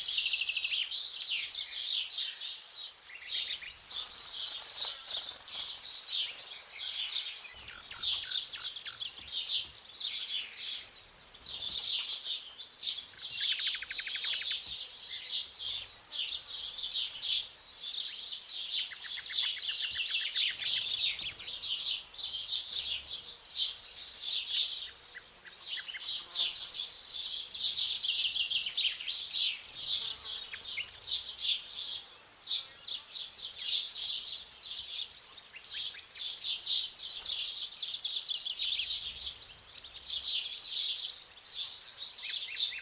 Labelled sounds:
House Sparrow (Passer domesticus)